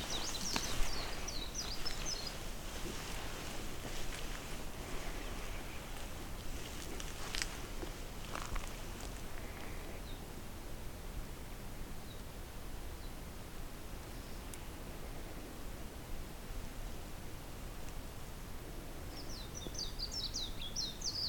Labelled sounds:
Warbling White-eye (Zosterops japonicus)
- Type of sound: song